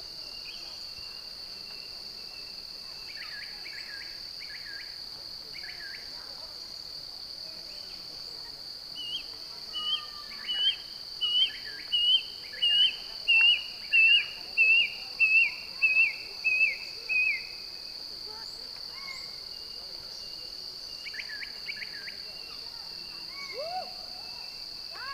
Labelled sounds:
Brush Cuckoo (Cacomantis variolosus)
- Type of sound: song